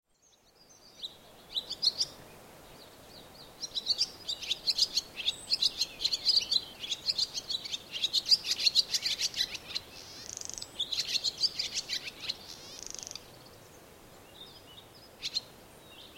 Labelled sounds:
Barn Swallow (Hirundo rustica)
- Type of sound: song
- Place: Hotelli Kuusamon Portti, Kajaanintie 151, 93999 Kuusamo, Finland
- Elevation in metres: 214
- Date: 2011-06-04 03:05
- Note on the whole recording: Same bird as XC81795